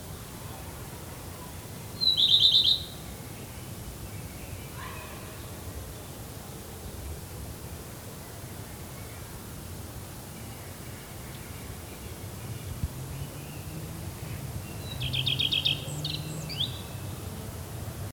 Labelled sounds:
Common Redstart (Phoenicurus phoenicurus)
- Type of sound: song